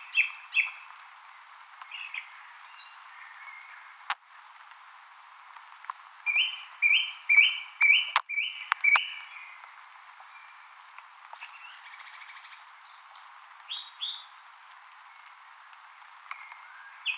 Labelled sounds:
Song Thrush (Turdus philomelos)
- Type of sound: song